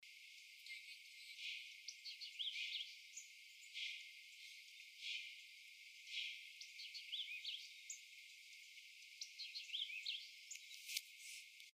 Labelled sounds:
White-eyed Vireo (Vireo griseus)
- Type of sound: call, song
- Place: Monterrey, Monterrey, Nuevo León, Mexico
- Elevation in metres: 500
- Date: 2018-03-22 10:30
- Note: Some sparrows and warblers were observed in an area of overgrown grass and small trees next to the riverbed, as well as in another recording that was obtained on this occasion I think it is white eyed vireo